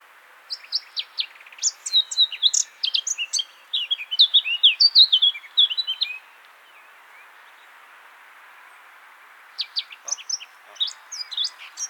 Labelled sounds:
Eurasian Blackcap (Sylvia atricapilla)
- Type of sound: song
- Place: Leuk, Valais, Switzerland
- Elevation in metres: 850
- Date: 2012-05-26 09:30